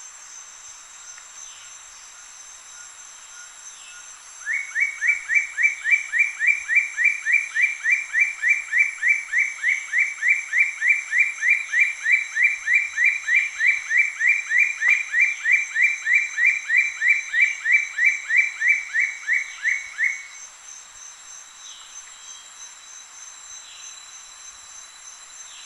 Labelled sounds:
Black-breasted Puffbird (Notharchus pectoralis)
- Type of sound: song